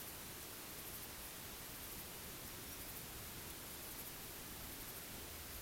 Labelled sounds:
Common Sandpiper (Actitis hypoleucos)
- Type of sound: nocturnal flight call
- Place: EIN Alta Garrotxa - Puig de les Bruixes, Spain
- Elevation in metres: 1300
- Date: 2020-08-10 22:33